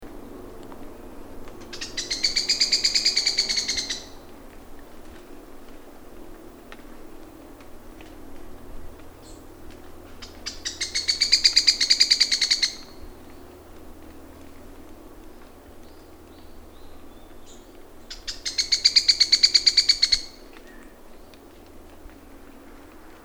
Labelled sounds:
Buff-browed Foliage-gleaner (Syndactyla rufosuperciliata)
- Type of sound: song
- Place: Guapiara, São Paulo, Brazil
- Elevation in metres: 850
- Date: 2018-05-22 06:30